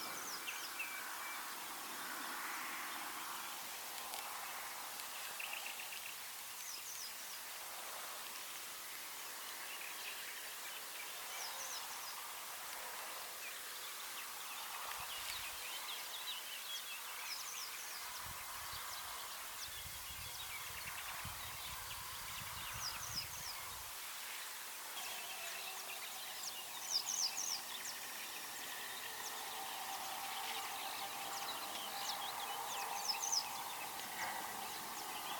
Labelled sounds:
Western Yellow Wagtail (Motacilla flava)
- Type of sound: song